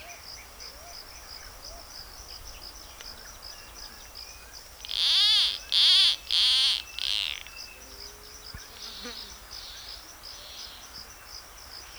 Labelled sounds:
White-tipped Plantcutter (Phytotoma rutila)
- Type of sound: song